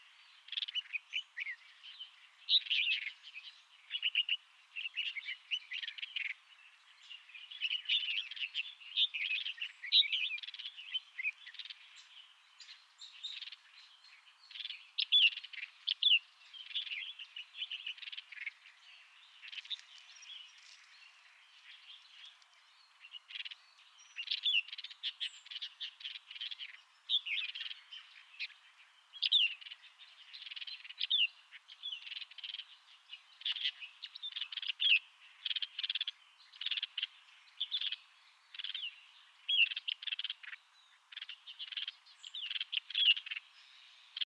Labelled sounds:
Red-whiskered Bulbul (Pycnonotus jocosus)
- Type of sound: call